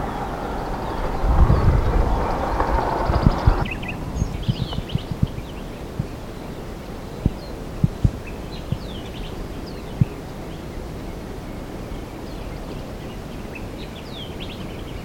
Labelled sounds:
White-eyed Vireo (Vireo griseus)
- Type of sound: song